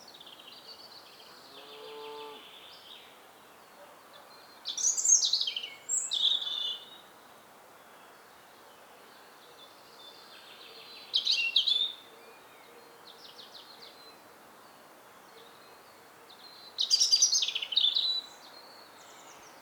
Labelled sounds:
European Robin (Erithacus rubecula)
- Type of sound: song